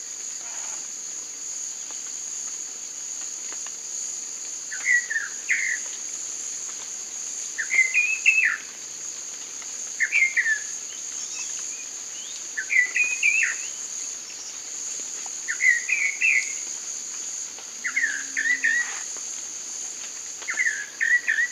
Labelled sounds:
Tropical Mockingbird (Mimus gilvus)
- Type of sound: song